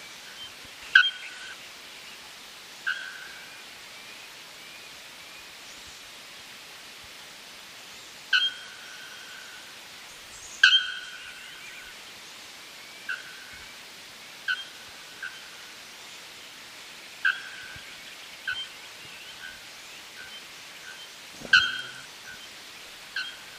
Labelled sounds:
Bare-throated Bellbird (Procnias nudicollis)
- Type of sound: song